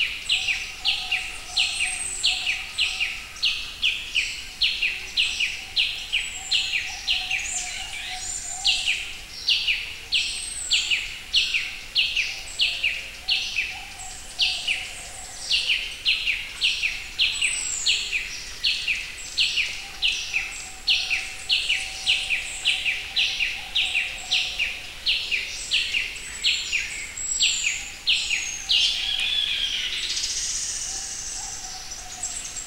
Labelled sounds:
Black-throated Shrike-Tanager (Lanio aurantius)
- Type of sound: call